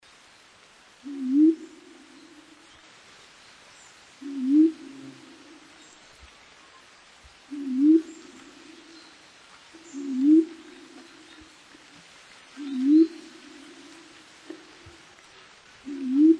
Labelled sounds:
Red-eared Fruit Dove (Ptilinopus fischeri)
- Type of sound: call
- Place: Anaso Track, Lore Lindu National Park, Sulawesi, Indonesia
- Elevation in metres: 2000
- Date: 2007-09-08 16:22